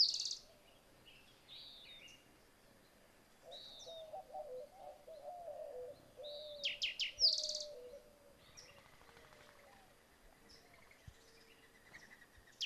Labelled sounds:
Spotted Towhee (Pipilo maculatus)
- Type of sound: song